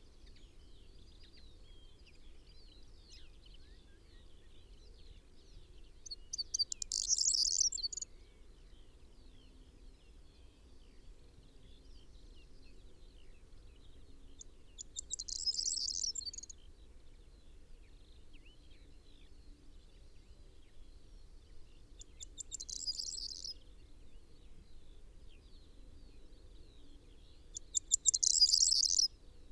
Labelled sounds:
Corn Bunting (Emberiza calandra)
- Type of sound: song